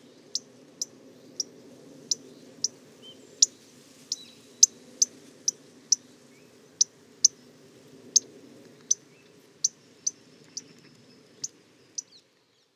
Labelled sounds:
Common Grasshopper Warbler (Locustella naevia)